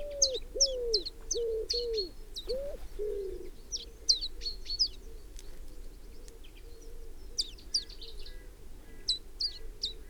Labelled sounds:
Common Chiffchaff (Phylloscopus collybita)